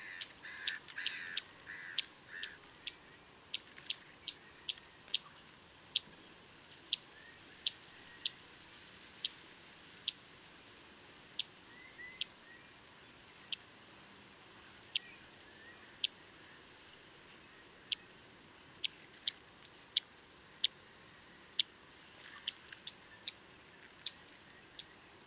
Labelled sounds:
Bearded Reedling (Panurus biarmicus)
- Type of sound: call